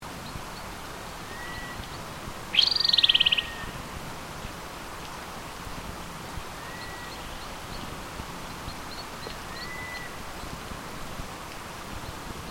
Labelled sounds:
White-winged Robin (Peneothello sigillata)
- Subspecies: quadrimaculata
- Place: Grasberg, Freeport, Snow Mts, Papua, Indonesia
- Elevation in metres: 3800
- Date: 2000-08-02 17:35